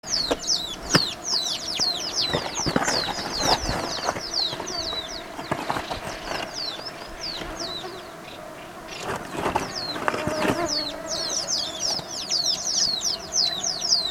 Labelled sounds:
Siberian House Martin (Delichon lagopodum)
- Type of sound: alarm call, flight call
- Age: adult
- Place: Momskiy Natsional'nyy Ulus, Sakha Republic, Russian Federation
- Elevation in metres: 360
- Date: 2021-07-09 09:00